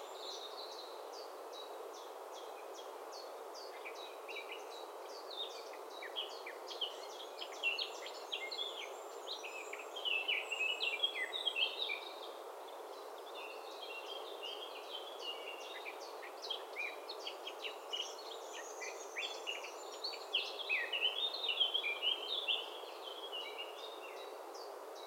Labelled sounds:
Eurasian Blackcap (Sylvia atricapilla)
- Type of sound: song